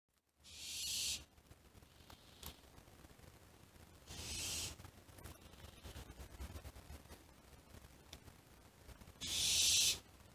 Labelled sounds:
Australian Masked Owl (Tyto novaehollandiae)
- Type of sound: begging call
- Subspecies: novaehollandiae
- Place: Long Point, Campbelltown City Council, New South Wales, Australia
- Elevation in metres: 60
- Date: 2016-07-27 21:00